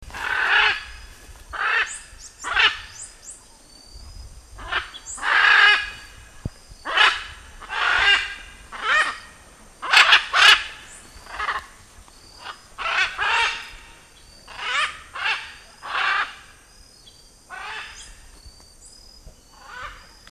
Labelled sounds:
Blue-and-yellow Macaw (Ara ararauna)
- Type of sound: Call
- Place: Dianópolis, Tocantins State, Brazil
- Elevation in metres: 600
- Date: 2008-05-23 17:30